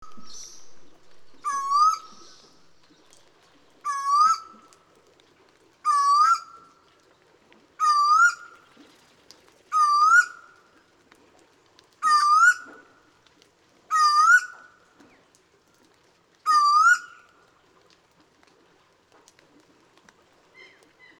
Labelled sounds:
Pacific Koel (Eudynamys orientalis)
- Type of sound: song
- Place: Benaraby, Queensland, Australia
- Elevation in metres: 50
- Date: 2011-10-27 05:30